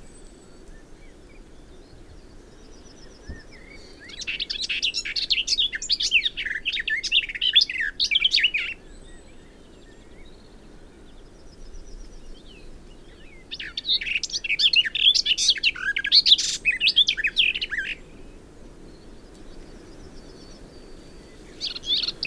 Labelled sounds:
Garden Warbler (Sylvia borin)
- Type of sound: song